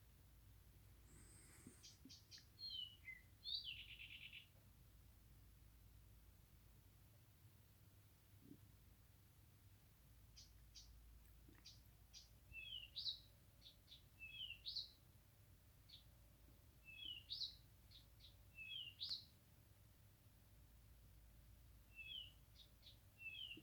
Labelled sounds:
Blyth's Reed Warbler (Acrocephalus dumetorum)
- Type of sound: song